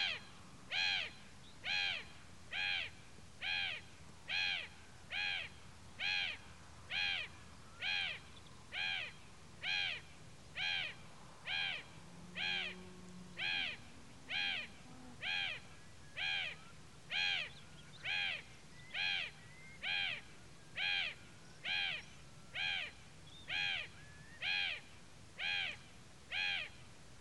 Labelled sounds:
Northern Raven (Corvus corax)
- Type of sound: call